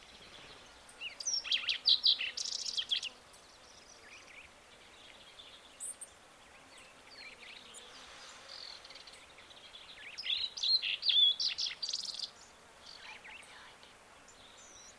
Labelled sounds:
Green-tailed Towhee (Pipilo chlorurus)
- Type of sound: song
- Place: San Simon, Cochise, Arizona, United States
- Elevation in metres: 1400
- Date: 2013-10-01 09:30
- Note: Heard in desert scrub. Recording was amplified slightly